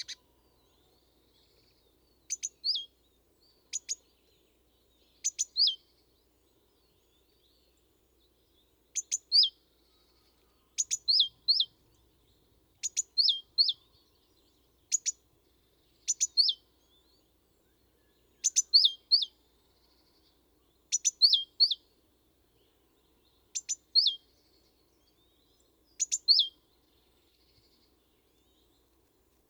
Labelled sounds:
Great Tit (Parus major)